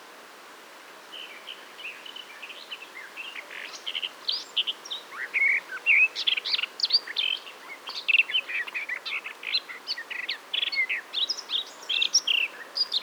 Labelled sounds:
Garden Warbler (Sylvia borin)
- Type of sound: song